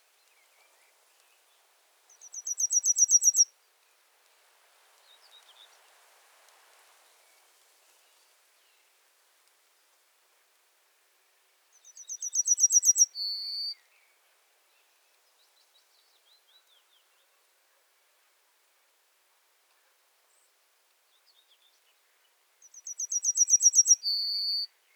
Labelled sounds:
Yellowhammer (Emberiza citrinella)
- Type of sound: song